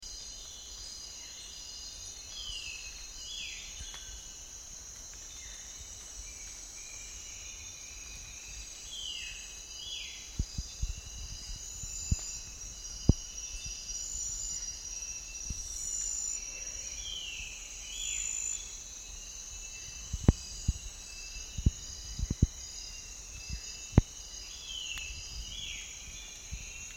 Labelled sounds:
Ringed Antpipit (Corythopis torquatus)
- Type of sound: song
- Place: San Lorenzo, Loreto, Peru
- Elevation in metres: 160
- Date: 2013-06-20